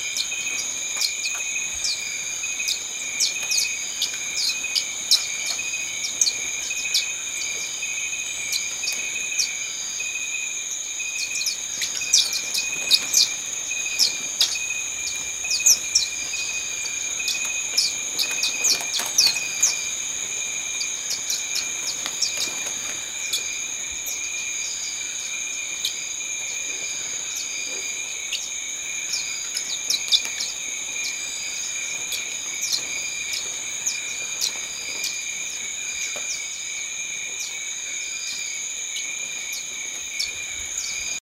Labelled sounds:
Forest Swallow (Petrochelidon fuliginosa)
- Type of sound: call